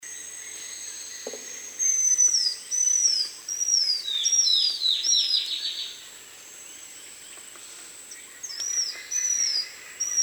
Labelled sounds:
White-eyed Stipplethroat (Epinecrophylla leucophthalma)
- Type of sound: song
- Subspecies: leucophthalma
- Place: Guajará-Mirim, RO. c.20 km SE of Pakaas Palafitas Lodge, Brazil
- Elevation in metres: 130
- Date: 2003-03-28 09:22